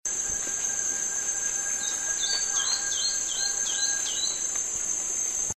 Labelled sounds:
Yellow-bellied Longbill (Toxorhamphus novaeguineae)
- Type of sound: song
- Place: Kiunga-Tabubil road, km 17, Western Province, Papua New Guinea
- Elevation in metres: 50
- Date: 2008-08-04 16:00